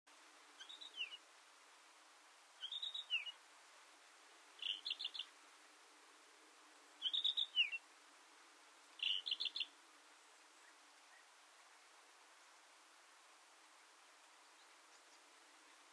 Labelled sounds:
Rufous-tailed Scrub Robin (Cercotrichas galactotes)
- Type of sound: song
- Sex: male
- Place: bollullos par del condado, huelva, andalucía, Spain
- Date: 2016-06-25
- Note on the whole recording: Parte 2 de 3. Sesión de canto del macho segundo grabado en la zona. posado en un pequeño naranjo cerca de un pozo. Grabado en una zona de secano donde se mezclan viñedos y olivares